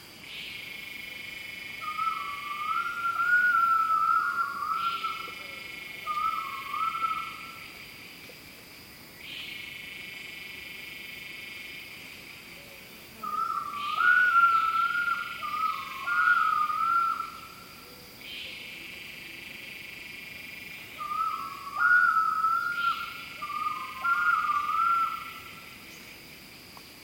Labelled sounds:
Sumatran Ground Cuckoo (Carpococcyx viridis)
- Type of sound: song
- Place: Way Titias, Bukit Barisan Selatan NP, Lampung, Sumatra, Indonesia
- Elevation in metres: 700
- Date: 2014-07-18 11:19